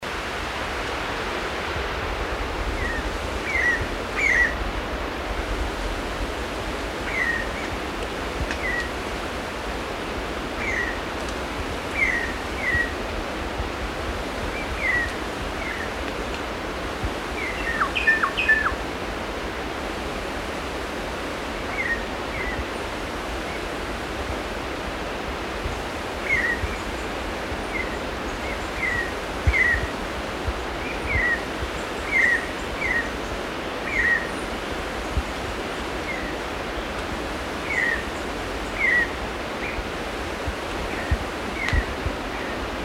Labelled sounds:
Subtropical Cacique (Cacicus uropygialis)
- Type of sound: call, song
- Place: Zamora-Chinchipe: Reserva Tapichalaca, near Q. Cristopher Parson, Ecuador
- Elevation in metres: 1950
- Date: 2004-02-06 06:50